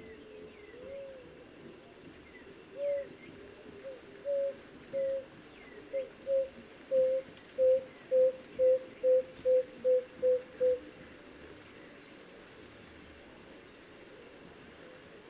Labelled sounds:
Blue-spotted Wood Dove (Turtur afer)
- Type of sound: song